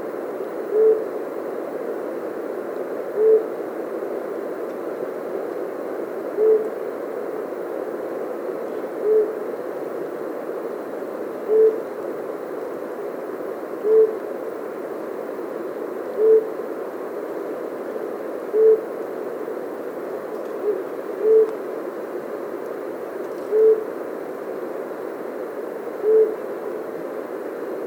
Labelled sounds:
Flammulated Owl (Psiloscops flammeolus)
- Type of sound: call